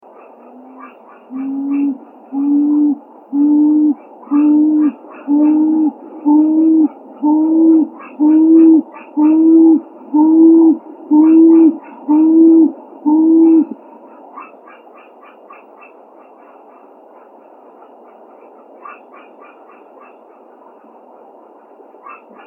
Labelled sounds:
Papuan Frogmouth (Podargus papuensis)
- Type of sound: song
- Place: Batanta Island, Indonesia
- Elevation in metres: 40
- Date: 2009-08-04